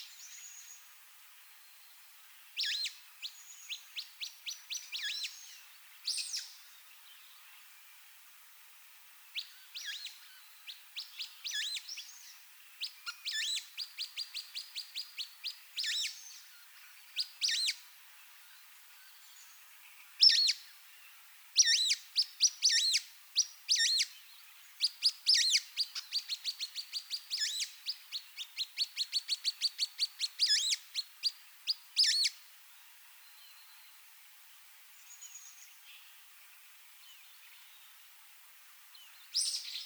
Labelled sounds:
Sulphur-bellied Flycatcher (Myiodynastes luteiventris)
- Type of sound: song